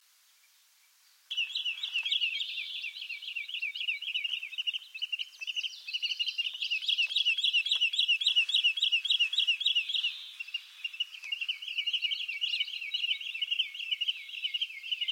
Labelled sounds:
Wood Sandpiper (Tringa glareola)
- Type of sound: alarm call, song
- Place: Sotkajaervi lintutorni, Hetta, Finland
- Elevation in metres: 280
- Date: 2012-06-29 08:00
- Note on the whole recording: h4n, Telinga stereo Pro-X